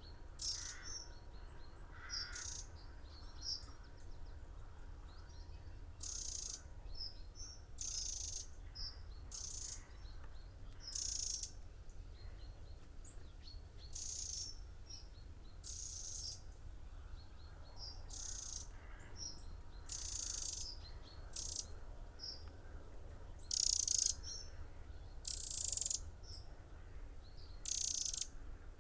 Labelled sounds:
Common Chaffinch (Fringilla coelebs)